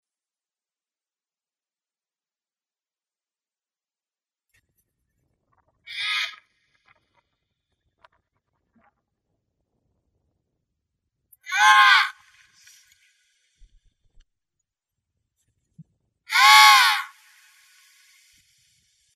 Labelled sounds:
Emperor Penguin (Aptenodytes forsteri)
- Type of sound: call
- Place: Snow Hill Island, Antarctica
- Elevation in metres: 50
- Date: 2017-11-20 11:00
- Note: Calls of an Adult Emperor Penguin at the Snow Hill Island breeding colony